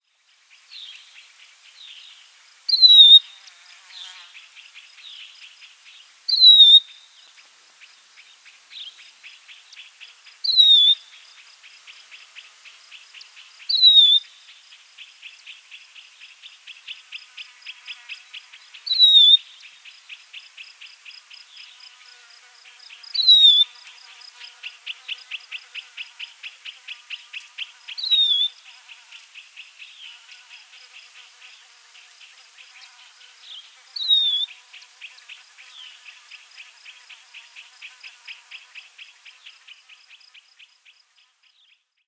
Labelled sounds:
Streaked Scrub Warbler (Scotocerca inquieta)
- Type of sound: call, subsong
- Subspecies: striata
- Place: Geno protected area, Iran
- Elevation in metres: 950
- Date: 2019-04-29 10:30